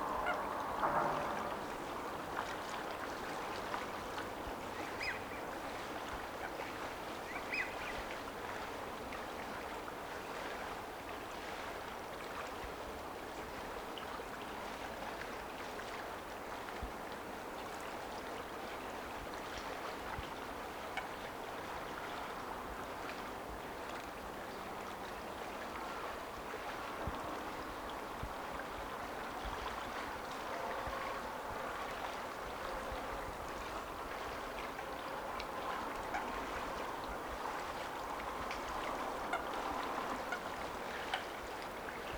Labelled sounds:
American Coot (Fulica americana)
- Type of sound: call